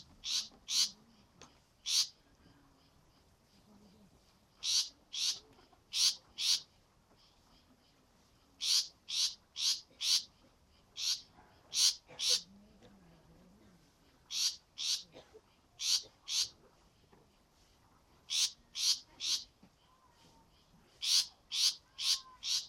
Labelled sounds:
Grey-backed Shrike (Lanius tephronotus)
- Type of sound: call